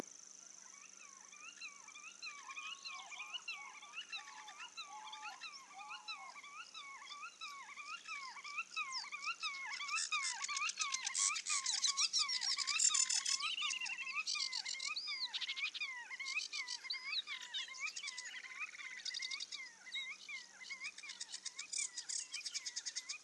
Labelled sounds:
Black-tailed Godwit (Limosa limosa)
- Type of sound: alarm call, flight call
- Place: Lawki Swamp, Biebrza NP, Gm. Trzcianne, moniecki, podlaskie, Poland
- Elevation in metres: 100
- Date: 2020-05-21 4:40